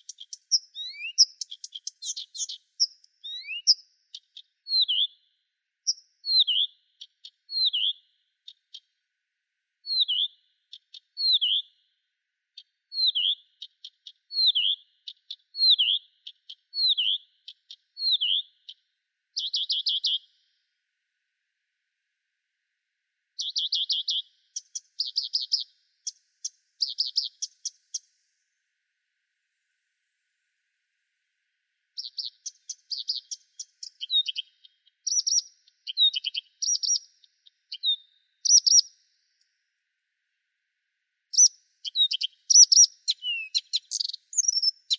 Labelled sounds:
Blyth's Reed Warbler (Acrocephalus dumetorum)
- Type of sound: song